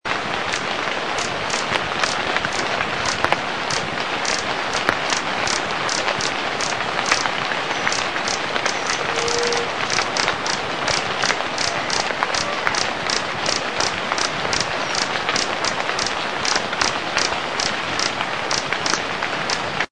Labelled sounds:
Glittering-throated Emerald (Chionomesa fimbriata)
- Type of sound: song
- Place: Pernambuco, Vitória de Santo Antão, Brazil
- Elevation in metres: 135
- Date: 2007-01-12 09:00